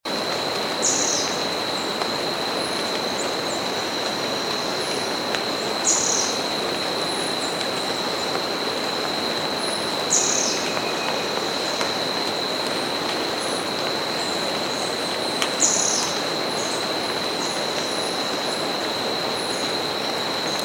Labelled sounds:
Cinnamon Flycatcher (Pyrrhomyias cinnamomeus)